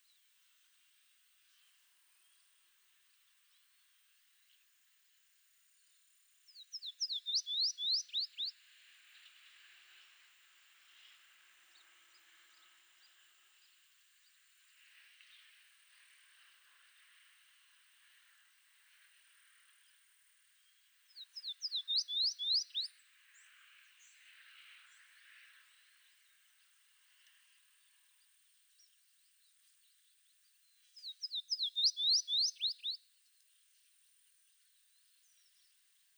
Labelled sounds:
Cinnamon-rumped Seedeater (Sporophila torqueola)
- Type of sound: song